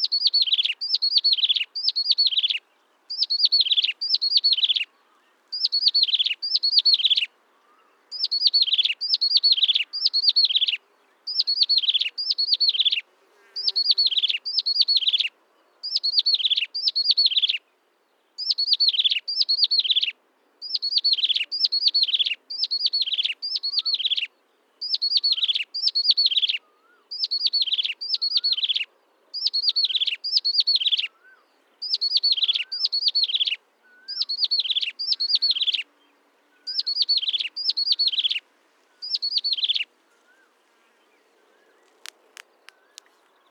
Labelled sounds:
Yellow-bellied Prinia (Prinia flaviventris)
- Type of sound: song